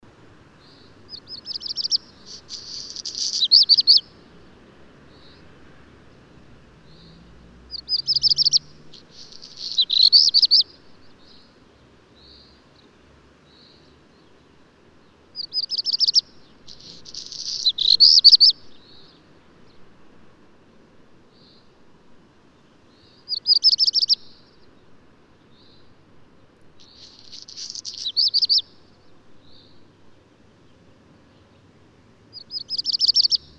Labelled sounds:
Black Redstart (Phoenicurus ochruros)
- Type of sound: song
- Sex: male
- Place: Marcilly-sur-Tille, Côte-d'Or, Bourgogne Franche-Comté, France
- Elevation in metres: 280
- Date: 2007-05-06 08:00